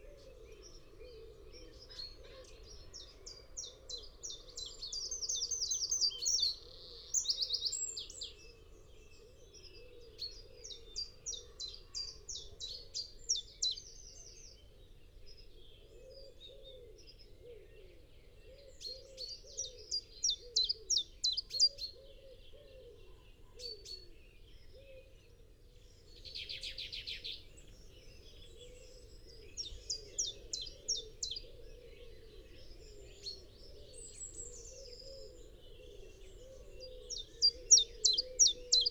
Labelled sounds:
Common Chiffchaff (Phylloscopus collybita)
- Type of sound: song